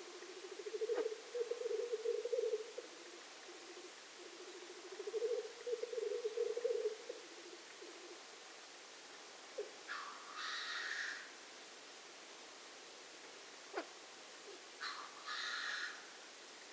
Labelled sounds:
Black Grouse (Lyrurus tetrix)